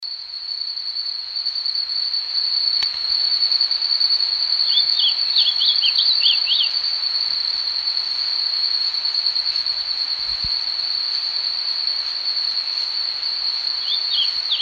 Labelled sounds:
Ultramarine Grosbeak (Cyanoloxia brissonii)
- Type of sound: song
- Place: Secretário - Petrópolis - RJ, Brazil
- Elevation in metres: 900
- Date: 2007-12-23 08:00